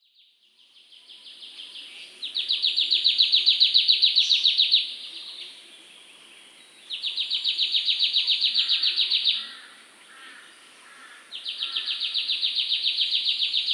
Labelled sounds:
Black-eared Shrike-babbler (Pteruthius melanotis)
- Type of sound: song
- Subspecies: tahanensis
- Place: Fraser's Hill, Pahang, Malaysia
- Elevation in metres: 1200
- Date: 2014-03-08 08:30